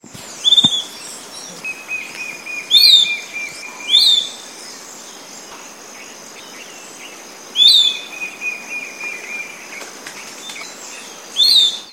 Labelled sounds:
Piratic Flycatcher (Legatus leucophaius)
- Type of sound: song
- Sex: male
- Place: Hotel Donati, Itatiaia NP, Rio de Janeiro state, Brazil
- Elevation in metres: 1100
- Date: 2014-01-08 17:00
- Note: Bird singing on the rig tree. Birding with biol. Bruno Lima invited to collaborate with my project "Birds of Itatiaia NP"